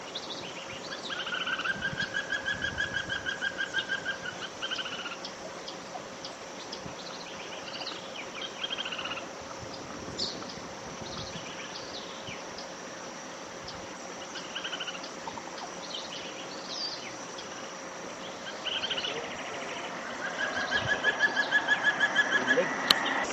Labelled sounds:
Spot-breasted Woodpecker (Colaptes punctigula)
- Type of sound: song
- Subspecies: guttatus
- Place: Loreto Road, Napo, Ecuador
- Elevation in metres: 1120
- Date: 2010-08-16 12:30